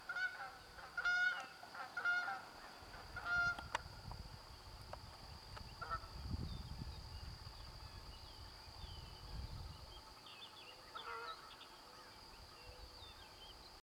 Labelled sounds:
Canada Goose (Branta canadensis)
- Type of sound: call, flight call
- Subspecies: interior
- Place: Hephzibah, GA, United States
- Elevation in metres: 90
- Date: 2012-04-12 20:06
- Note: Two adults flying over an open field, vocalizing